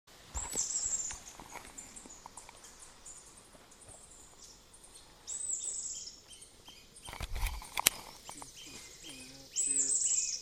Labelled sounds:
Ashy-headed Tyrannulet (Phyllomyias cinereiceps)
- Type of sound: song
- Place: Afluente, San Martin, Peru
- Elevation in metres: 1680
- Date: 2008-07-26